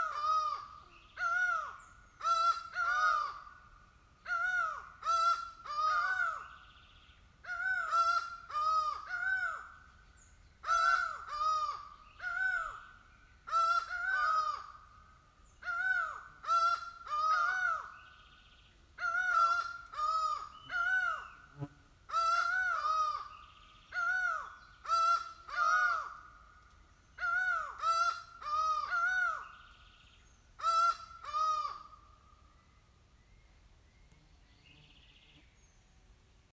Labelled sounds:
Laughing Falcon (Herpetotheres cachinnans)
- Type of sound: duet